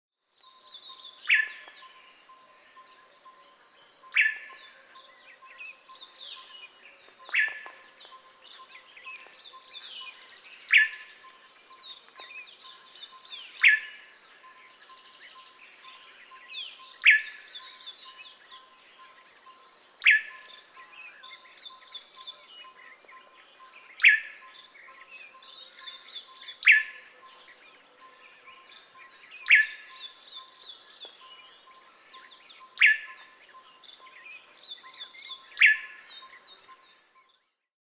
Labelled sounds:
Common Square-tailed Drongo (Dicrurus ludwigii)
- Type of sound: call
- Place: Kabompo gorge, North-Western province, Zambia
- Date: 2019-09-17 08:00